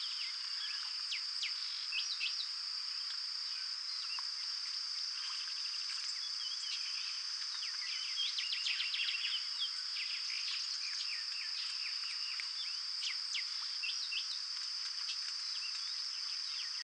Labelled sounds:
Zapata Wren (Ferminia cerverai)